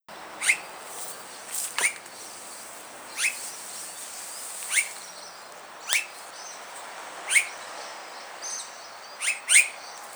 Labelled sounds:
Blue-faced Honeyeater (Entomyzon cyanotis)
- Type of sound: begging call
- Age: juvenile
- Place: Federation Memorial (near Stawell), Northern Grampians Shire, Victoria, Australia
- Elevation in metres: 240
- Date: 2022-10-20 06:30
- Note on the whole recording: There is one short phrase at about 14 seconds that may have been an adult bird